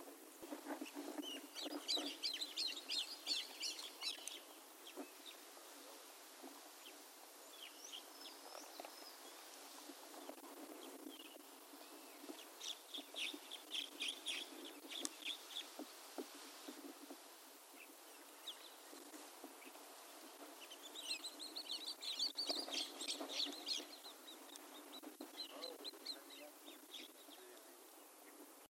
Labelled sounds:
Biscutate Swift (Streptoprocne biscutata)
- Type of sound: call